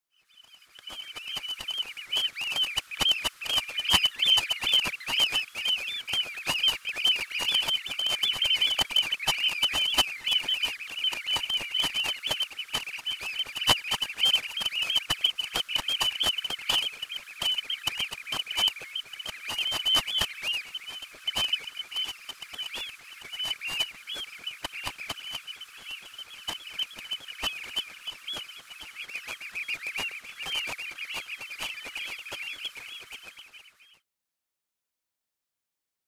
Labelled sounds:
Eurasian Oystercatcher (Haematopus ostralegus)
- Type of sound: song
- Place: Groene Strand, Netherlands
- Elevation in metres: 0
- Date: 1987-04-16
- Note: Groene strand, 16 april. from:"Zangers op Terschelling in 1987",2004, Rombout de Wijs